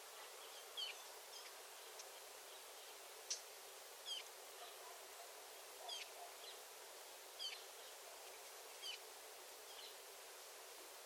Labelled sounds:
Eurasian Blackcap (Sylvia atricapilla)
- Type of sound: call